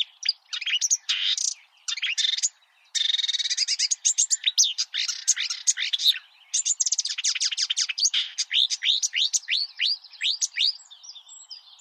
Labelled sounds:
Marsh Warbler (Acrocephalus palustris)
- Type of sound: song